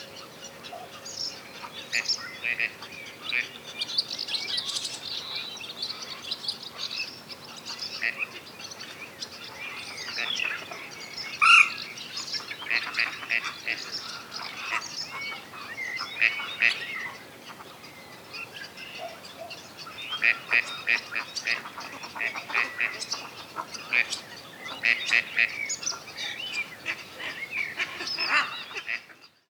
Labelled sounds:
Gadwall (Mareca strepera)
- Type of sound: call